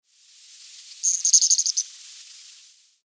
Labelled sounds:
Plain-mantled Tit-Spinetail (Leptasthenura aegithaloides)
- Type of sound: song
- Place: PN Lago Puelo, Chubut, Argentina